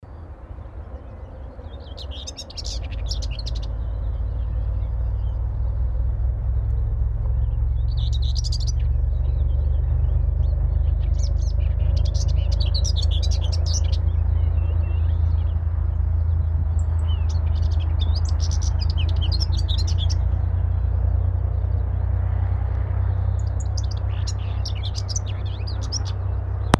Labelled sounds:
Common Whitethroat (Curruca communis)
- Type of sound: song
- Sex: male
- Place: Rozvadiv, Mykolaivs'kyi district, Lviv Oblast, Ukraine
- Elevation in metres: 260
- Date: 2018-05-24 15:30